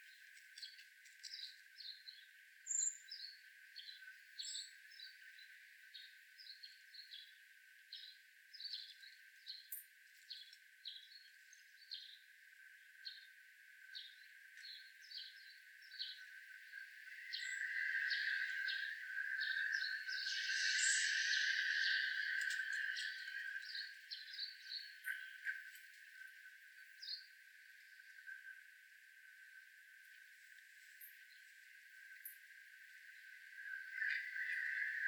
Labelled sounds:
Eurasian Tree Sparrow (Passer montanus)
- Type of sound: song